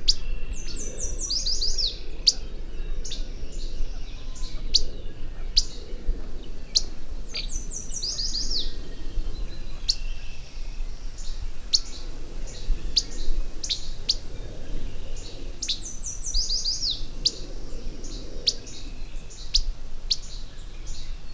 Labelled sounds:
American Yellow Warbler (Setophaga aestiva)
- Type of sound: song